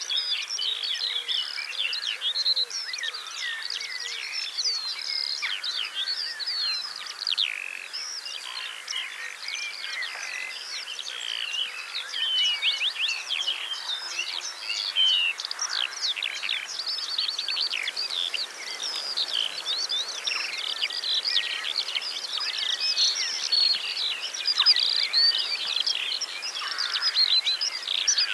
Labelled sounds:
Eurasian Skylark (Alauda arvensis)